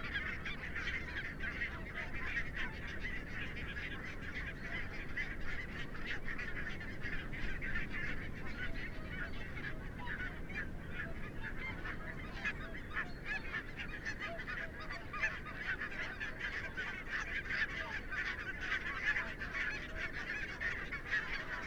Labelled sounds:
Barnacle Goose (Branta leucopsis)